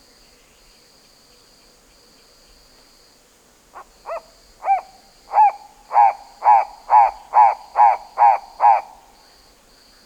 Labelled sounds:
Fischer's Turaco (Tauraco fischeri)
- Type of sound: song